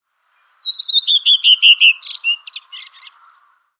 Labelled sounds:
Redwing (Turdus iliacus)
- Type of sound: song
- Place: Vadso, Vadsø, Finnmark, Norway
- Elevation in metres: 30
- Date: 2018-06-09 06:30